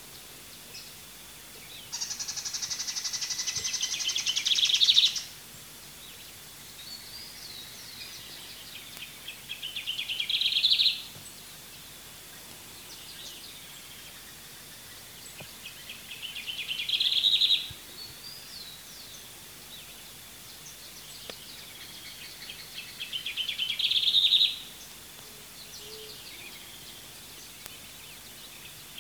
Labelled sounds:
Two-banded Warbler (Myiothlypis bivittata)
- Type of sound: song